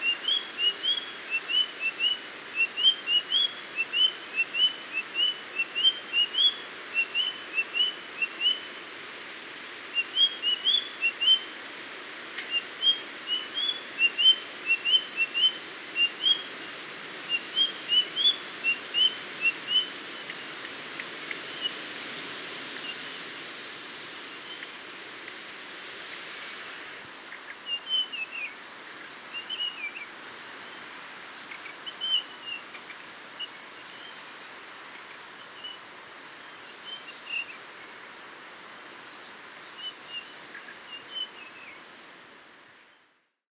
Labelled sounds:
White-starred Robin (Pogonocichla stellata)
- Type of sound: song